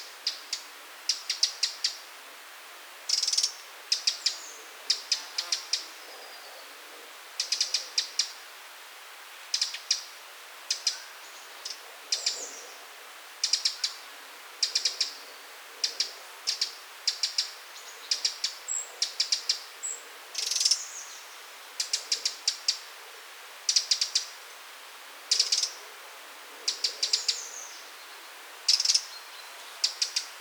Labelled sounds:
Eurasian Wren (Troglodytes troglodytes)
- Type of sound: alarm call